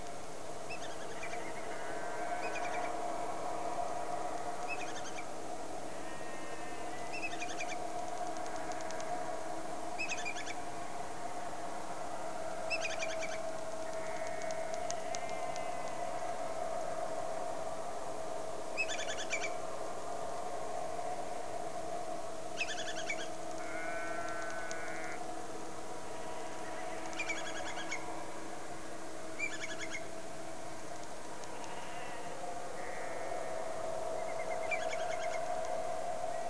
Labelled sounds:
Eurasian Whimbrel (Numenius phaeopus)
- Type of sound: flight call
- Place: Tacumshin Lake (East End), County Wexford, Ireland
- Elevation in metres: 0
- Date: 2022-04-17 01:00